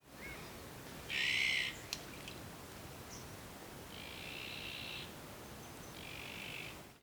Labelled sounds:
Iberian Magpie (Cyanopica cooki)
- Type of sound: call
- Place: Santo Estêvão, Tavira, Faro, Portugal
- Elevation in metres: 10
- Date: 2019-11-08 17:24